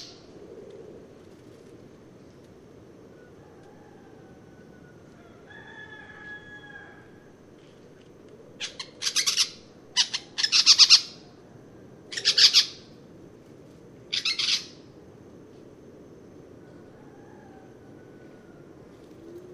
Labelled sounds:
Rarotonga Monarch (Pomarea dimidiata)
- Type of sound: call